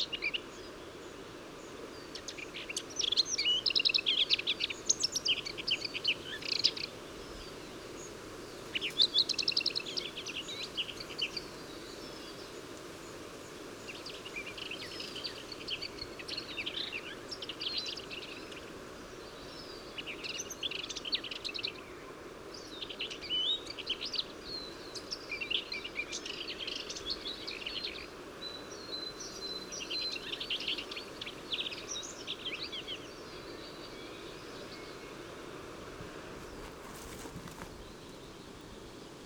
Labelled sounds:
Lesser Whitethroat (Curruca curruca)